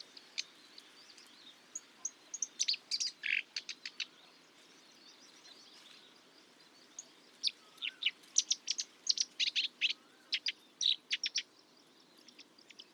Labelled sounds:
Black-browed Reed Warbler (Acrocephalus bistrigiceps)
- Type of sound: subsong